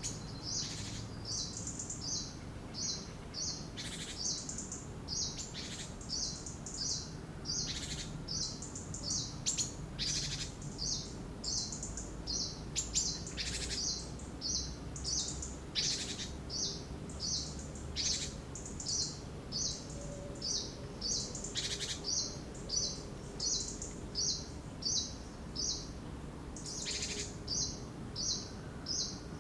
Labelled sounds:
Greenish Warbler (Phylloscopus trochiloides)
- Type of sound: call